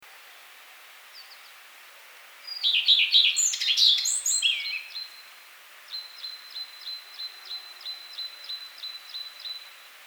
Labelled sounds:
Common Redstart (Phoenicurus phoenicurus)
- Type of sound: song
- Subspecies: phoenicurus
- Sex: male
- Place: Terelj, Erdene, Töv, Mongolia
- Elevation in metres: 1500
- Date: 2017-06-09 06:09